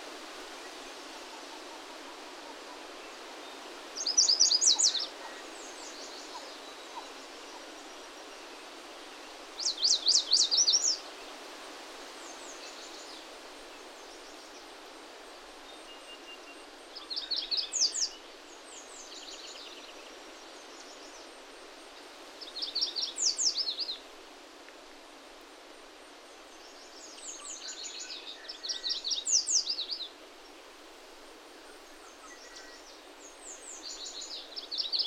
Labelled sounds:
American Yellow Warbler (Setophaga aestiva)